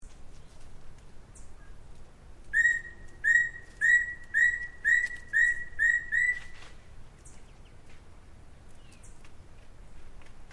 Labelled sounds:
Chestnut-naped Antpitta (Grallaria nuchalis)
- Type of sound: song
- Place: FUNDEGAR ('Rio Blanco'), Manizales, Caldas, Colombia
- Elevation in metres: 2650
- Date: 2011-01-31 12:05